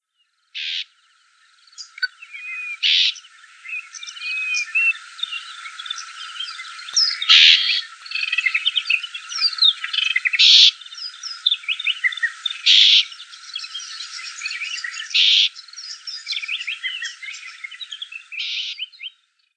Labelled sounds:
Common Whitethroat (Curruca communis)
- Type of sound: alarm call
- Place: Klerksdorp, Southern DC, North West, South Africa
- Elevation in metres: 1400
- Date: 2019-01-19 06:00
- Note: Calling from middle of bush in area short thorn trees